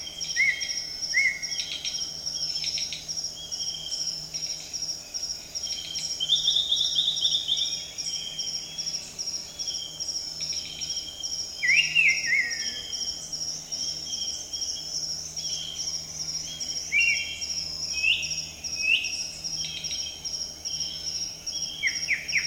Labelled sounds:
Lawrence's Thrush (Turdus lawrencii)